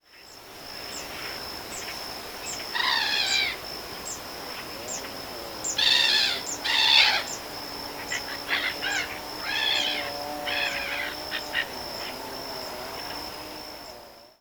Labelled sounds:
Black-headed Gull (Chroicocephalus ridibundus)
- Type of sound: flight call
- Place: Marjal dels Moros (Sagunt), Valencia, Comunidad Valenciana, Spain
- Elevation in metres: 0
- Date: 2020-06-18 08:47